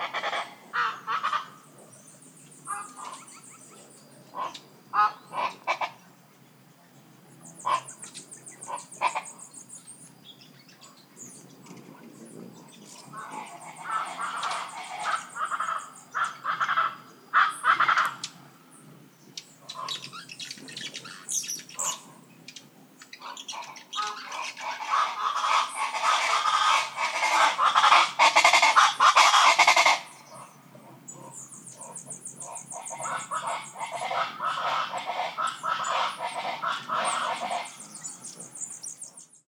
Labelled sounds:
Colombian Chachalaca (Ortalis columbiana)